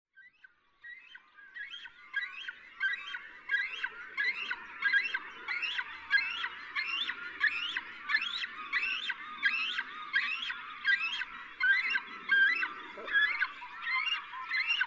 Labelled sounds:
Great Cormorant (Phalacrocorax carbo)
- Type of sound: begging call, call
- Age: juvenile
- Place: Serwy, Podlaskie Voivodeship, Poland
- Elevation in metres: 130
- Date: 2016-06-03 16:00
- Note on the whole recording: habitat: island with coniferous trees behaviour: colony of cormorants, juvenile birds begging for food, adults flying to the nests